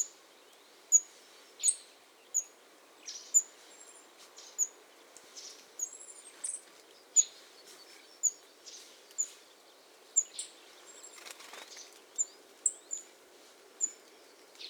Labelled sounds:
Black-faced Bunting (Emberiza spodocephala)